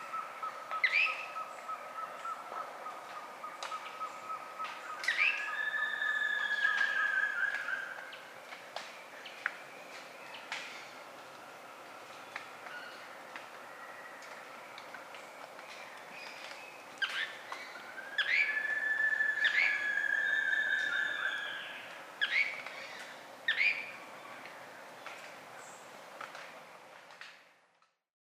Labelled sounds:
Snow-capped Manakin (Lepidothrix nattereri)
- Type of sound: song